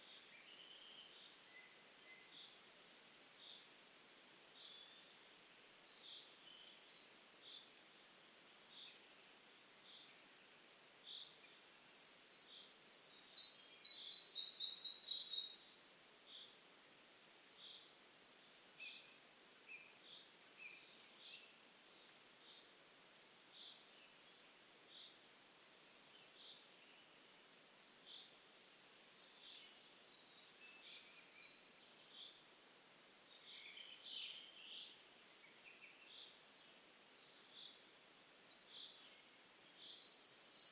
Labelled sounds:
Red-breasted Flycatcher (Ficedula parva)
- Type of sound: song